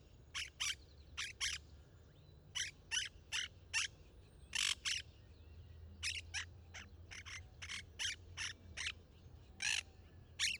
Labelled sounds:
Monk Parakeet (Myiopsitta monachus)
- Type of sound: call